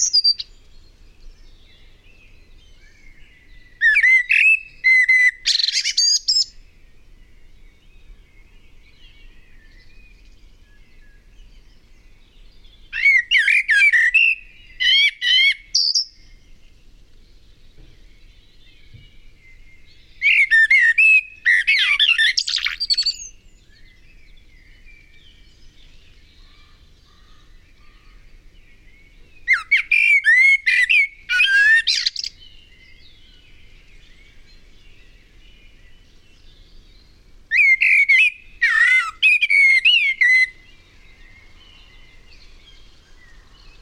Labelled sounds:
Common Blackbird (Turdus merula)
- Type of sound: song